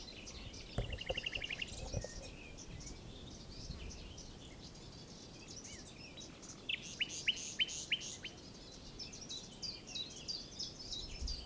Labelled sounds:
Common Nightingale (Luscinia megarhynchos)
- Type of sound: alauda arvensis, cettia cetti, emberiza citrinella, phylloscopus collybita, adul
- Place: Rieux, Morbihan, Bretagne, France
- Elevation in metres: 30
- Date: 2020-06-05 15:23